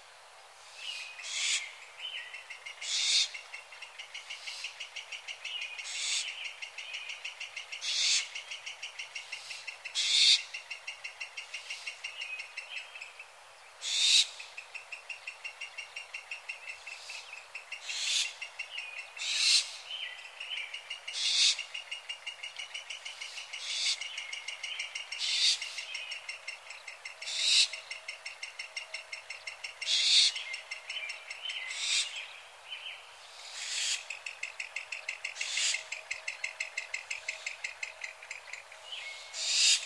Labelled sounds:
American Barn Owl (Tyto furcata)
- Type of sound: begging call